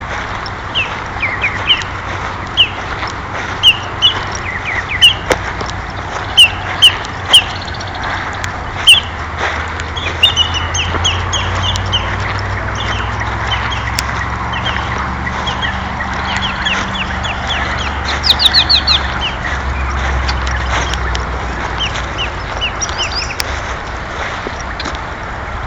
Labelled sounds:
Lesser Yellowlegs (Tringa flavipes)
- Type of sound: call
- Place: Jiménez, Lara, Venezuela
- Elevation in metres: 700
- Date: 2011-03-17 07:30